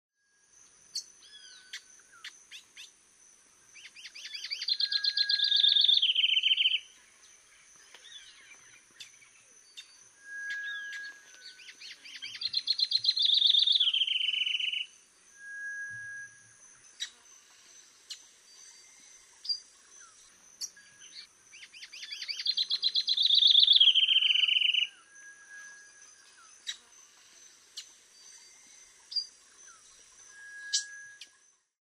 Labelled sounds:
White-naped Seedeater (Sporophila fringilloides)
- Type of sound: call, song
- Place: Flor de Inirida, Guainía, Colombia
- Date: 2021-11-19 17:30